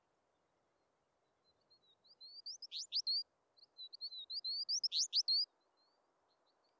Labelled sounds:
Smith's Longspur (Calcarius pictus)
- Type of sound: song
- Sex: male
- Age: adult
- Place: Roche Moutonnee, North Slope, Alaska, United States
- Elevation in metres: 800
- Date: 2020-05-28 09:30